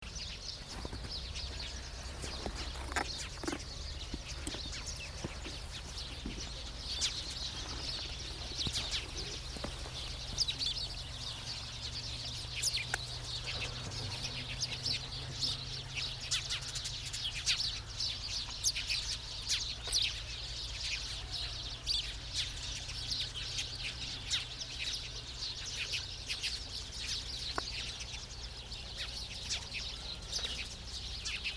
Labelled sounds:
House Sparrow (Passer domesticus)
- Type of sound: call
- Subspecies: bactrianus
- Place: Jizzakh District, Jizzakh Province, Uzbekistan
- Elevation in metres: 300
- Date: 2014-05-07 04:00
- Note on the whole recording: Nest located in burrows on a steep bank of the river Kly